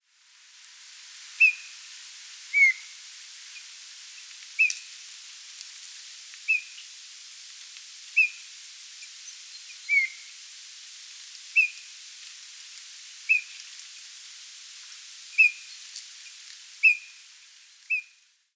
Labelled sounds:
Eurasian Bullfinch (Pyrrhula pyrrhula)
- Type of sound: song
- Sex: male
- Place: Sør-Fron, Oppland, Norway
- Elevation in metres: 800
- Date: 2016-03-22 11:00